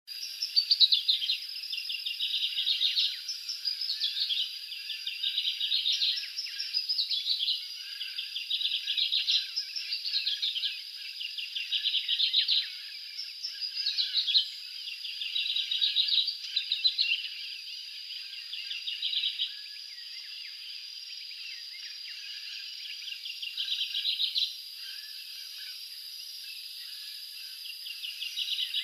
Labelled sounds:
Two-banded Warbler (Myiothlypis bivittata)
- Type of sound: duet, song
- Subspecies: bivittata
- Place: Refugio Volcanes, Samaipata, Florida, Santa Cruz Department, Bolivia
- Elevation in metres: 1000
- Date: 2021-11-24 05:40